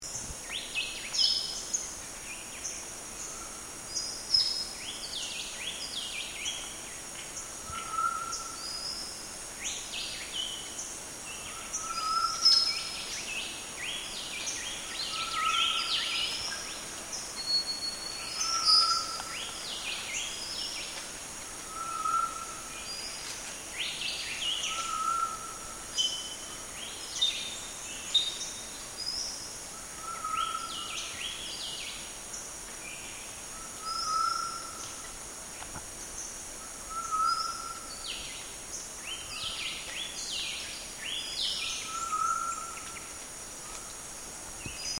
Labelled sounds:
Philippine Oriole (Oriolus steerii)
- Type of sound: song
- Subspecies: basilanicus
- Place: Mindanao; Zamboanga, Pasonanca Watershed Reserve, Cabonegro, Philippines
- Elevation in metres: 650
- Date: 2009-12-09
- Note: Previously published on AVoCet as AV10956. Certainty: 100%. ID determined by: not specifically indicated; recordist normally sees birds recorded and indicates if any question. GPS: estimate from Google Earth